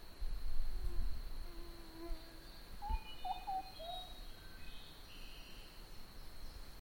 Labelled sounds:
Short-billed Pigeon (Patagioenas nigrirostris)
- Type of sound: song
- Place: Cusuco National Park, Honduras
- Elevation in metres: 650
- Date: 2016-03-16 16:00
- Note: Bird singing from dense foliage directly above